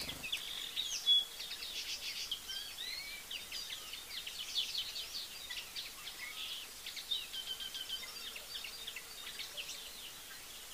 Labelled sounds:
Common Linnet (Linaria cannabina)